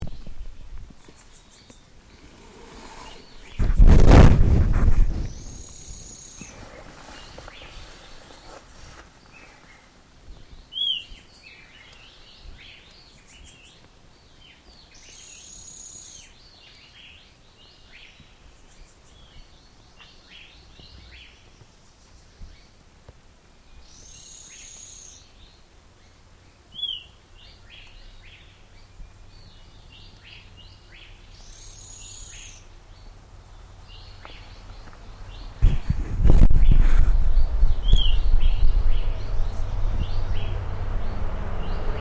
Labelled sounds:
Ochre-fronted Antpitta (Grallaricula ochraceifrons)
- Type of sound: song
- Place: ACP Abra Patricia-Alto Nieva, San Martín, Peru
- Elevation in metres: 2280
- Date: 2008-09-12 05:55